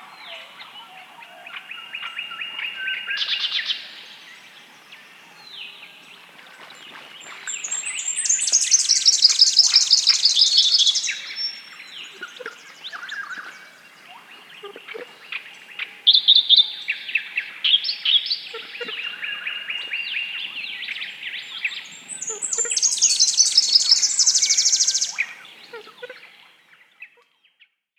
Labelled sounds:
Superb Fairywren (Malurus cyaneus)
- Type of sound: song